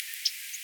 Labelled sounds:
Myrtle Warbler (Setophaga coronata)
- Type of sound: call, flight call
- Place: Sandy Hook, Monmouth Co., NJ, United States
- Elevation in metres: 0
- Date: 2022-02-11 08:00